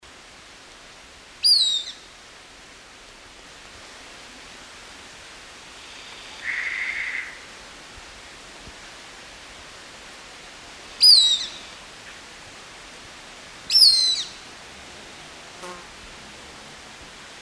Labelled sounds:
White-rumped Hawk (Parabuteo leucorrhous)
- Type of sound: call
- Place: RNA El Dorado, Sierra de Santa Marta, Magdalena, Colombia
- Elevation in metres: 1900
- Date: 2009-02-01 15:00